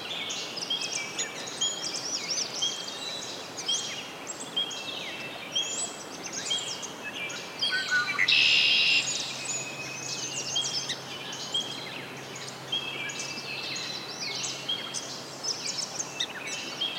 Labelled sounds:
Red-winged Blackbird (Agelaius phoeniceus)
- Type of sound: song